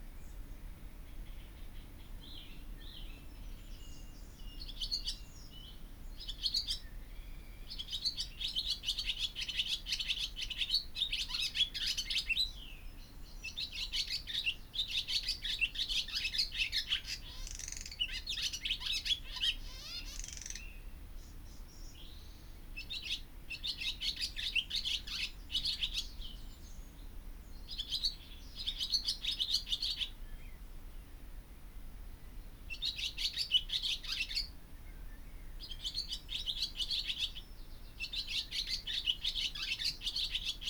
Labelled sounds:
Barn Swallow (Hirundo rustica)
- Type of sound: song